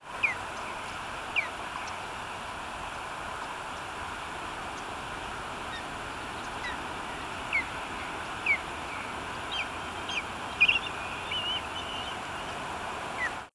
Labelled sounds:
Western Osprey (Pandion haliaetus)
- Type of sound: call
- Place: San Elijo Lagoon, San Diego County, California, United States
- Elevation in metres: 0
- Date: 2017-10-29 12:55
- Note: Bird was on line near telephone pole over railroad tracks; it had a fish in its talon, while another osprey actively fished the lagoon closer to us. Bird was perched quite near a long very flat building, which contributed to the reverb heard throughout the clip, but especially at the end. File high passed filter (1500Hz/6dB); amplified, fade in/fade out